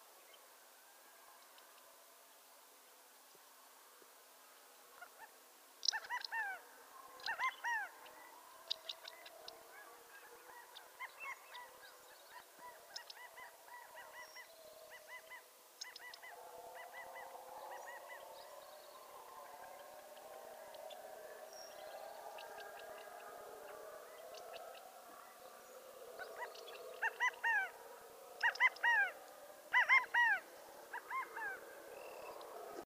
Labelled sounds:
California Quail (Callipepla californica)